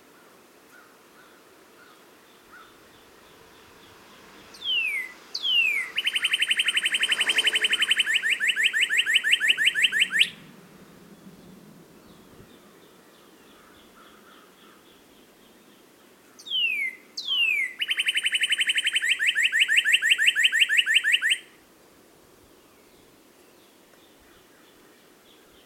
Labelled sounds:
Northern Cardinal (Cardinalis cardinalis)
- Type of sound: song